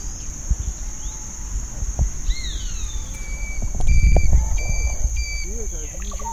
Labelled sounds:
Whistling Heron (Syrigma sibilatrix)
- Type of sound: alarm call, song
- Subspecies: fostersmithi
- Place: San José del Guaviare, Guaviare, Colombia
- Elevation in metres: 200
- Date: 2013-06-30 07:30